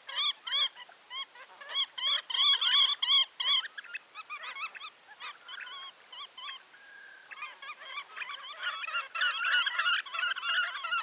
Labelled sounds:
Hooded Grebe (Podiceps gallardoi)